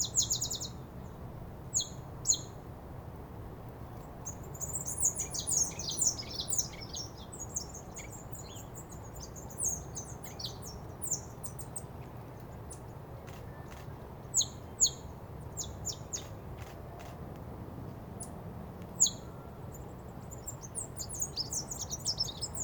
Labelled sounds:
Rufous-winged Sparrow (Peucaea carpalis)